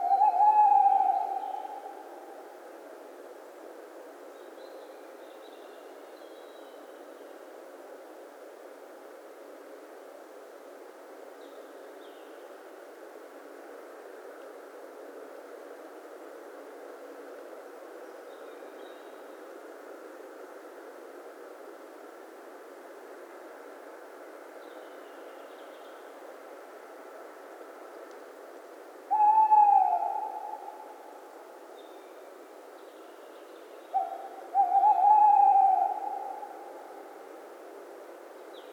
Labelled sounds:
Tawny Owl (Strix aluco)
- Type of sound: song